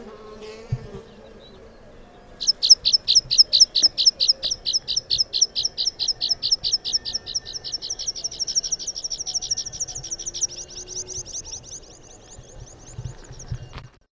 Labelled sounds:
Water Pipit (Anthus spinoletta)
- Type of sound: song